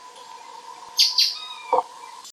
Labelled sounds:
Elegant Woodcreeper (Xiphorhynchus elegans)
- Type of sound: call
- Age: adult
- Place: Sinop, Mato Grosso, Estrada Clotilde, Brazil
- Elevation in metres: 380
- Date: 2022-09-21 11:01
- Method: in the hand